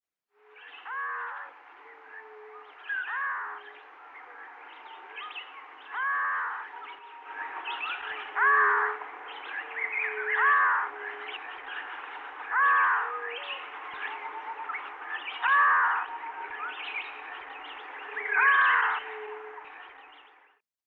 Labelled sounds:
Black-backed Antshrike (Thamnophilus melanonotus)
- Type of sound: Call
- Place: Reserva Los Besotes_Vereda Los Besotes (Cerro Los Besotes), municipio Valledupar, Cesar, Colombia
- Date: 2001-05-23